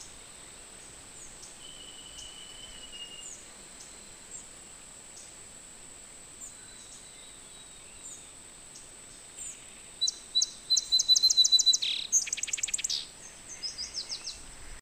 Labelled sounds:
Song Sparrow (Melospiza melodia)
- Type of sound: song